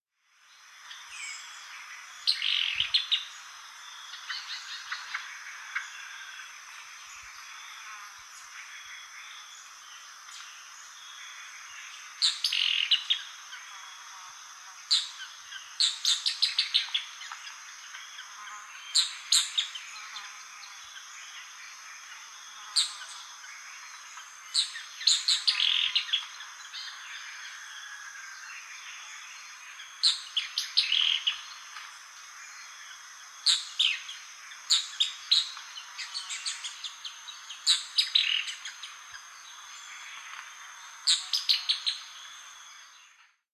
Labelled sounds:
Golden-headed Manakin (Ceratopipra erythrocephala)
- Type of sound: call
- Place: Nirgua area, San Felipe, Venezuela
- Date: 2007-08-16 10:00
- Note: ID certainty 100%. (Archiv. tape 512 side A track 19 seq. A)